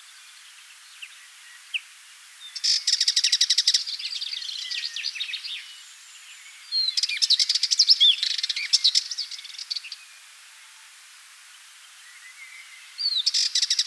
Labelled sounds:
Sardinian Warbler (Curruca melanocephala)
- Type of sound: song